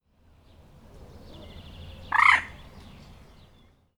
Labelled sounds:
Common Moorhen (Gallinula chloropus)
- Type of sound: call
- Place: Tychy, Tychy, śląskie, Poland
- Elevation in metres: 260
- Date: 2019-06-09 06:28
- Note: City park with ponds, ZOOM H1n